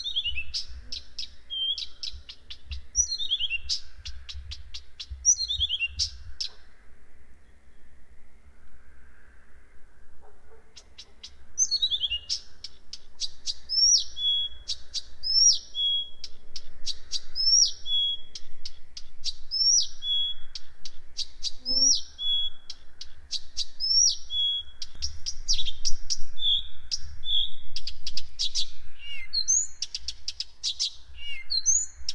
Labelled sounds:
Blyth's Reed Warbler (Acrocephalus dumetorum)